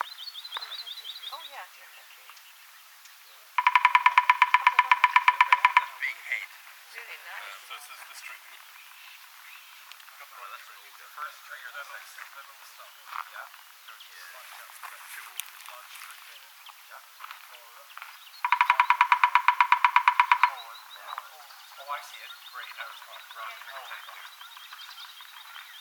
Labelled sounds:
Bearded Woodpecker (Chloropicus namaquus)
- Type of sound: drumming
- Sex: male
- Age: adult
- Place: Borena, Oromia, Ethiopia
- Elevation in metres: 1300
- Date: 2019-11-03 07:00
- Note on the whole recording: Typical drumming by male on an old dry tree that is suitable for drumming but not for feeding, about 18 meters above ground in forested habitat